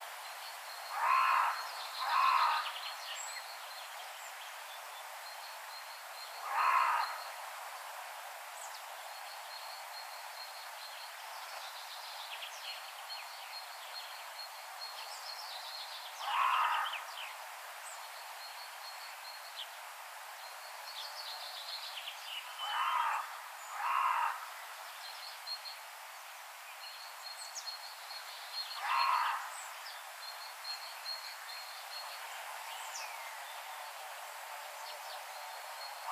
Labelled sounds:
Carrion Crow (Corvus corone)
- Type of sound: call
- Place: Neuburg-Schrobenhausen (near Neuburg), Oberbayern, Bayern, Germany
- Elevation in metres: 380
- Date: 2015-03-24 08:30
- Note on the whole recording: at the rim of mixed forest in an 'snag-tree area'-- sound was trapped! ..."Vielen Dank an Maximilian R.!! -der meinen recorder Vorort Brachte"